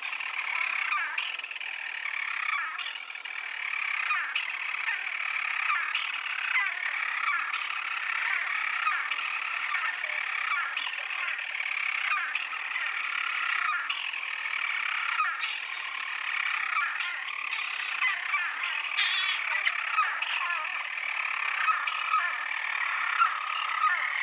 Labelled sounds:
European Storm Petrel (Hydrobates pelagicus)
- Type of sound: song